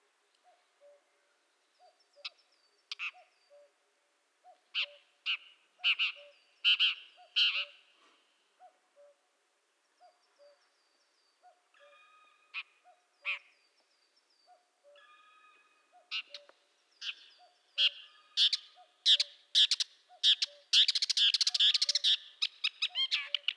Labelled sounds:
Thick-billed Warbler (Arundinax aedon)
- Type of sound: song